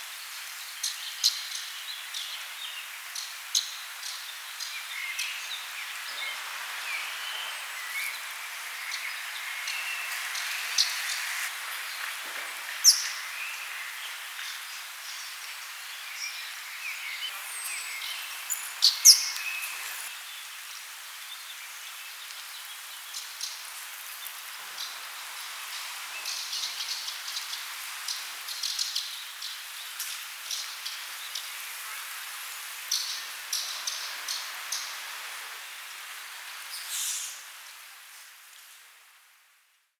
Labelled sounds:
Eurasian Crag Martin (Ptyonoprogne rupestris)
- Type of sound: call